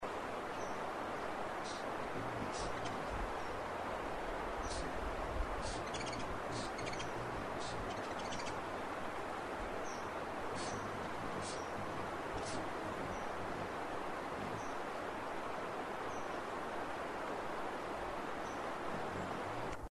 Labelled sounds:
Rufous-vented Whitetip (Urosticte ruficrissa)
- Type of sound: call
- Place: below Abra Patricia, Peru
- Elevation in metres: 1900
- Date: 2006-06-04 09:00
- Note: mostly calls whilst feeding